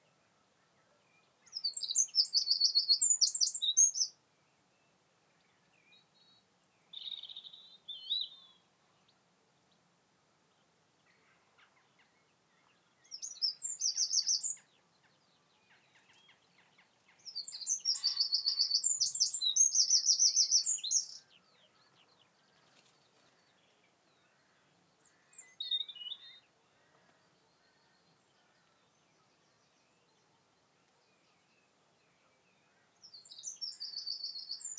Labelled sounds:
Eurasian Wren (Troglodytes troglodytes)
- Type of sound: song